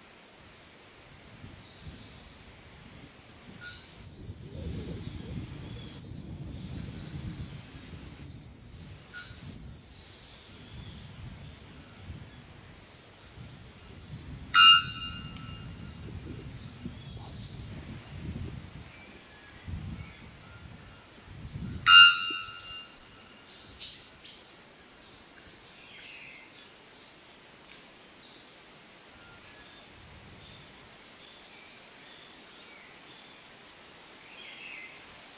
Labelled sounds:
Three-wattled Bellbird (Procnias tricarunculatus)
- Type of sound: song